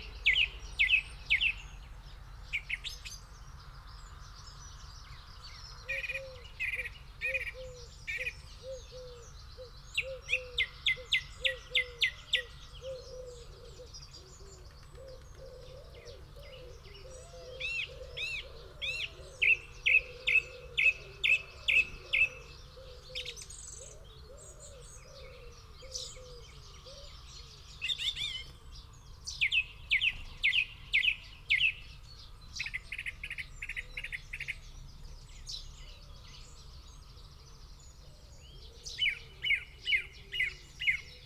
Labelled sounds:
Song Thrush (Turdus philomelos)
- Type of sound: song